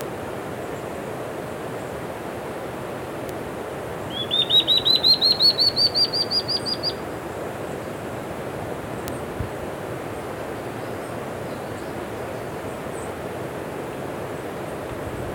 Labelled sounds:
Crescent-faced Antpitta (Grallaricula lineifrons)
- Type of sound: song